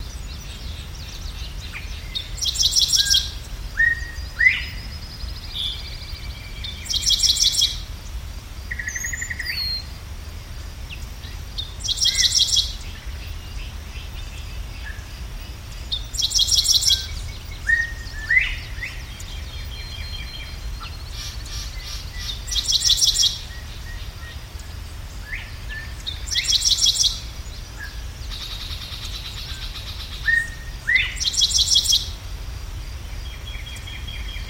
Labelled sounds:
Northern Bobwhite (Colinus virginianus)
- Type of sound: call
- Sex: male
- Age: adult
- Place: Rock Bridge (near Columbia), Boone County, Missouri, United States
- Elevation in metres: 180
- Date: 2021-07-03 08:22
- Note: Recorded with Voice Record Pro on iPhone7, normalized to -3dB and converted to mp3. Beginning and end trimmed to remove noises by the recordist but otherwise no modifications. There are multiple birds calling, but the one that we saw was a male with a white throat and strong black and white face markings. He was calling while walking through tall grass mixed with bushes and deciduous trees and called after he hopped up onto a downed tree where we could see him